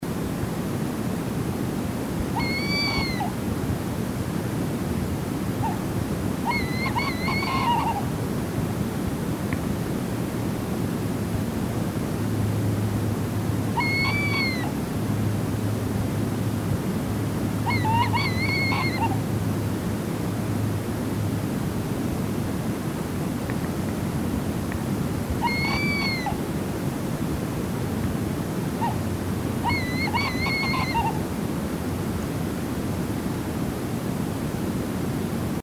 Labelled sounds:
Tawny Owl (Strix aluco)
- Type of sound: call
- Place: midtLangeland, Denmark
- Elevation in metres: 15
- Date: 1990-03-26
- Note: Tape ref. A_547-578